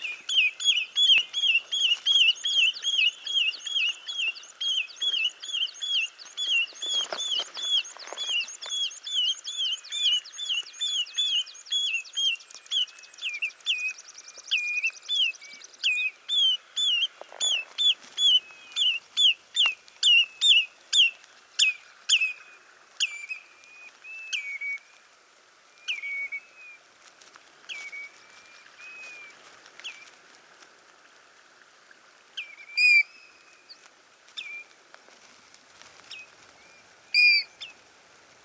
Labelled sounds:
Common Redshank (Tringa totanus)
- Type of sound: call, song
- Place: Dividal, Målselv, Troms, Norway
- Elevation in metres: 420
- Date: 2014-06-23 06:00
- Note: Devdisfjellet